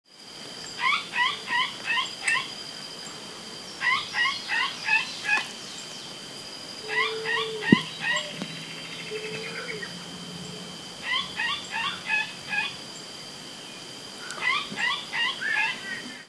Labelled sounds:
Pale-bellied Tyrant-Manakin (Neopelma pallescens)
- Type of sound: call
- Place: Gameleira de Goiás, Goiás, Brazil
- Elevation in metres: 1100
- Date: 2017-12-18 07:30
- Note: In Cerradão area near Leopoldo de Bulhões, Goiás. The bird was vocalizing inside the forest and approached in response to playback, landing at about 5 feet high. With André de Luca, Thiago Laranjeiras, Igor Oliveira, Kennedy Borges, Tulio Dornas and Eduardo L. Cabral